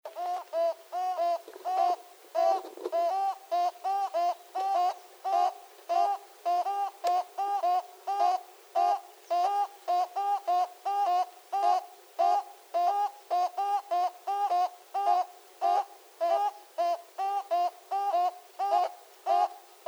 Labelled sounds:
Toucan Barbet (Semnornis ramphastinus)
- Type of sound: song
- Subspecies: ramphastinus
- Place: 9km ENE Mindo, Pichincha, Ecuador
- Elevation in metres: 2200
- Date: 1997-07-19 10:30
- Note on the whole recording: Song duet from pair. Response to playback. Perched about 1m apart on branch with the necks head out about 45 degrees from horizontal, but little movement, bills not very open. Same pair as previous cut